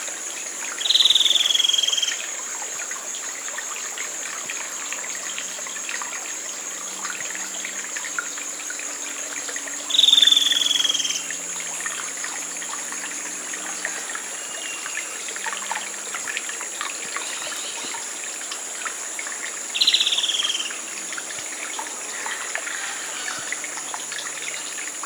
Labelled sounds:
Sapayoa (Sapayoa aenigma)
- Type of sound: call, song
- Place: Guna Yala, Guna Yala, Panama
- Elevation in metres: 340
- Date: 2019-02-07 08:30